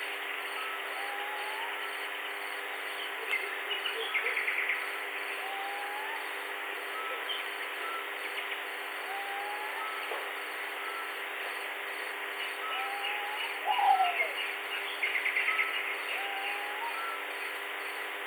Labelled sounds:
Tawny Owl (Strix aluco)
- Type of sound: song